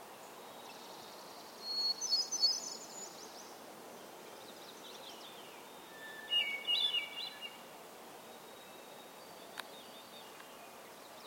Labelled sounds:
Hermit Thrush (Catharus guttatus)
- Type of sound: song